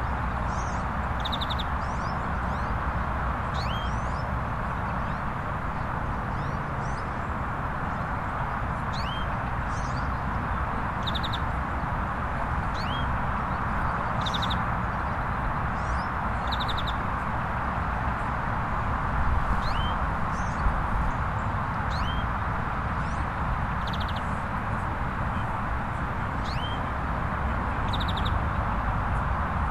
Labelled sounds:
European Serin (Serinus serinus)
- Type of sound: call